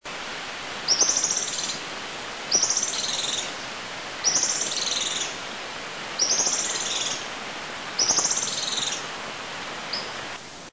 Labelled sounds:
White-lored Tyrannulet (Ornithion inerme)
- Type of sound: song
- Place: Pernambuco, Igarassu, Usina São José, Brazil
- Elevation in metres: 4
- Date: 2005-10-10